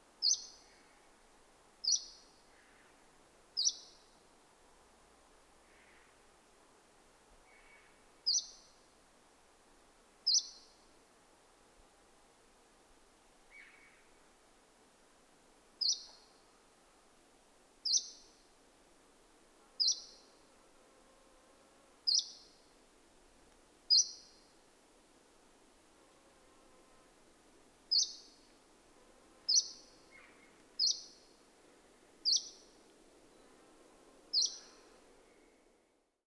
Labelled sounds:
Canary Islands Chiffchaff (Phylloscopus canariensis)
- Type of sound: call